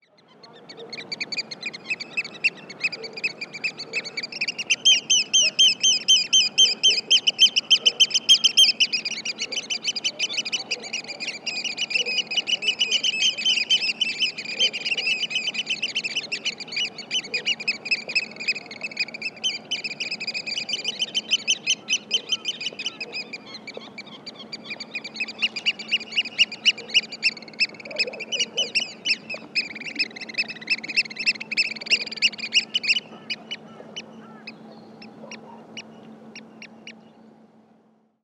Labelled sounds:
Eurasian Oystercatcher (Haematopus ostralegus)
- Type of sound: piping display
- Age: adult, juvenile
- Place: Praia de Mañóns, Boiro, Galicia, Spain
- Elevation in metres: 0
- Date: 2023-08-30 12:00